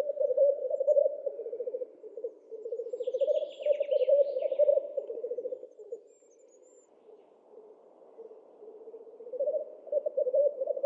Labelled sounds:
Black Grouse (Lyrurus tetrix)
- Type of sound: display lekking